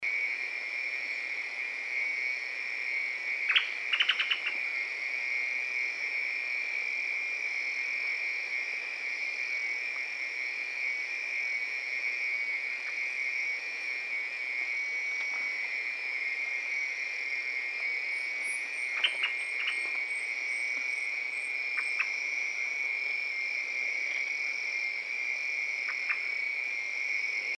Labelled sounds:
Island Thrush (Turdus poliocephalus)
- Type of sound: call
- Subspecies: kelleri
- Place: New Bataan, Compostela Valley, Davao Region, Philippines
- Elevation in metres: 1100
- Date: 2020-02-15 05:23
- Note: calling whilst feeding